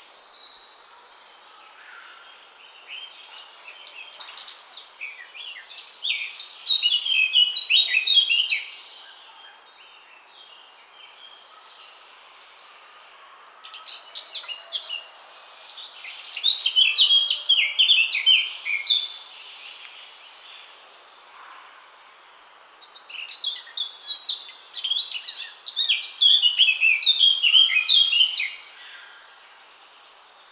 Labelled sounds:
Hawfinch (Coccothraustes coccothraustes)